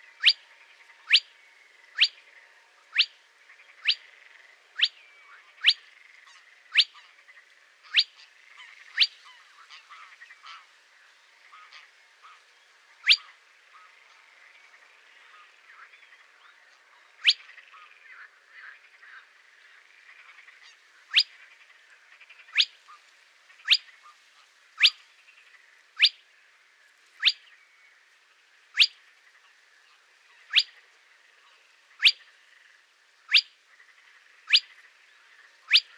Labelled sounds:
Spotted Crake (Porzana porzana)
- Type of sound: song